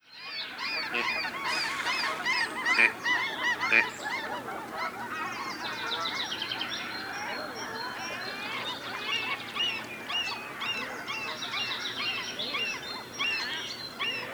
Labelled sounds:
Gadwall (Mareca strepera)
- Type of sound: call
- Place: Kallvik, Helsinki, Uusimaa, Finland
- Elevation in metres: 0
- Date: 2023-04-21 07:11